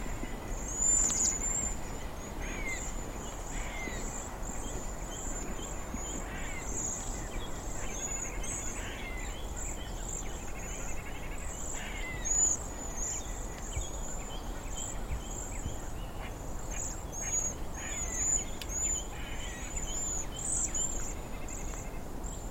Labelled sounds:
Cedar Waxwing (Bombycilla cedrorum)
- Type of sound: call, song
- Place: Baie-D'Urfe, Montreal, Quebec, Canada
- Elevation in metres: 30
- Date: 2014-03-05 15:43
- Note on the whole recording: Small flock of waxwings (~25) in area. Recorded with Olympus LS-14 and Sennheiser ME66. Modifications: None